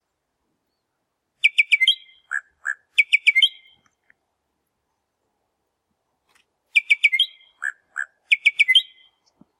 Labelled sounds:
Bokmakierie (Telophorus zeylonus)
- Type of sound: song
- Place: Piet se Pad, Montagu, Cape Winelands, Western Cape, South Africa
- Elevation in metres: 240
- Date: 2015-08-10 09:54
- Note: bokmakierie wok-wok bokmakierie variation on standard 'bokmakierie' phrase with mechanical 'wok-wok' inserted between two 'bokmakierie'. 'bokmakierie' faster and higher pitched than usual phrase, could be written chichicheree instead